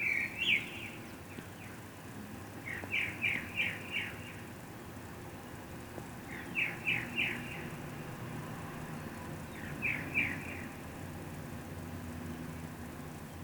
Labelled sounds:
Tropical Mockingbird (Mimus gilvus)
- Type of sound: song
- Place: Quito, Distrito Metropolitano de Quito, Pichincha, Ecuador
- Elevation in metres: 2900
- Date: 2015-04-26 05:30